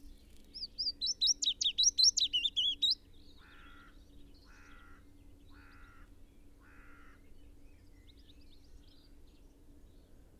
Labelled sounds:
Willow Warbler (Phylloscopus trochilus)
- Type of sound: song